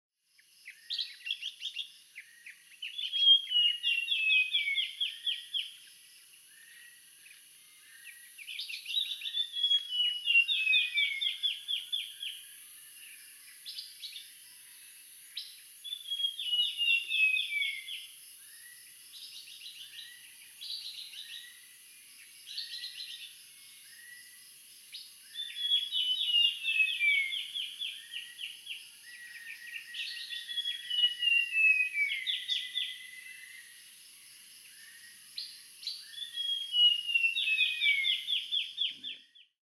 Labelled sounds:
Moustached Babbler (Malacopteron magnirostre)
- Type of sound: call, song
- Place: Swamp loop. Taman Negara, Pahang, Malaysia
- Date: 2014-05-30 07:30